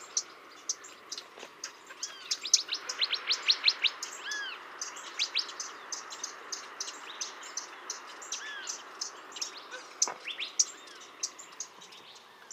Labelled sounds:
Curve-billed Thrasher (Toxostoma curvirostre)
- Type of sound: call